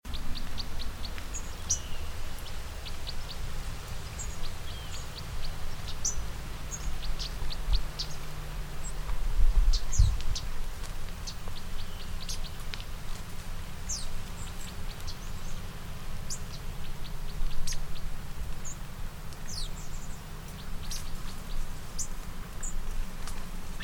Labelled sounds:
White-crowned Sparrow (Zonotrichia leucophrys)
- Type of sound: call
- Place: Rocky Point Bird Observatory, Metchosin, Vancouver Island, BC, Canada
- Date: 2012-08-24 11:36
- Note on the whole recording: WCSP perched inside shrubs and bathing Recorded on a Marantz PMD661 recorder using a Sennheiser ME66 microphone